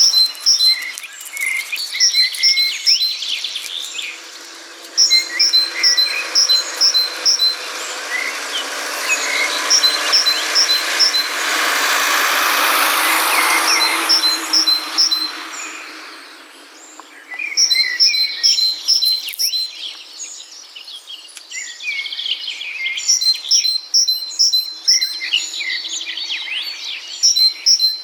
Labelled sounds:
Great Tit (Parus major)